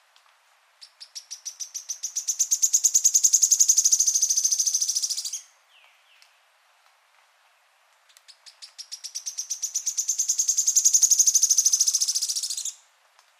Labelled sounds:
Sharp-tailed Streamcreeper (Lochmias nematura)
- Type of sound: song
- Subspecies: nematura
- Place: Hotel Donati, Itatiaia NP, Rio de Janeiro state, Brazil
- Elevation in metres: 1000
- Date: 2016-08-29 06:00